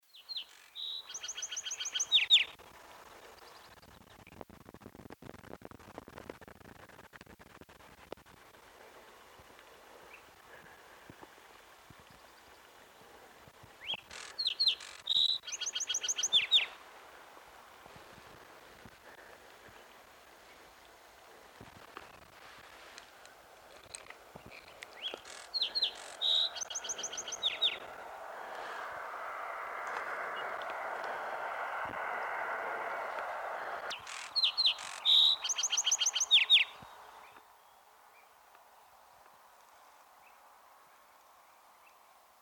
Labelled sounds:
Lark Sparrow (Chondestes grammacus)
- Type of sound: song
- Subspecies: strigatus
- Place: Middle Peak, San Diego, California, United States
- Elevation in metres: 1400
- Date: 1998-05-19